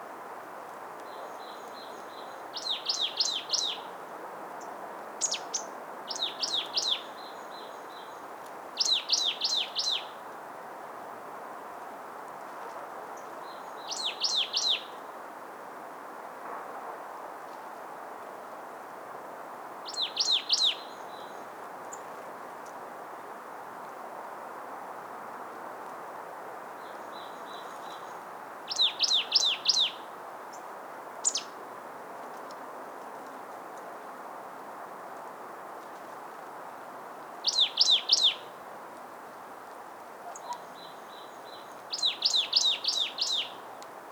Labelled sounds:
Marsh Tit (Poecile palustris)